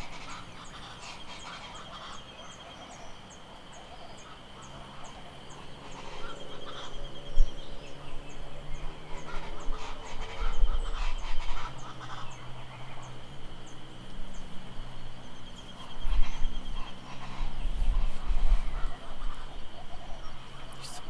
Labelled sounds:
Colombian Chachalaca (Ortalis columbiana)
- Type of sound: song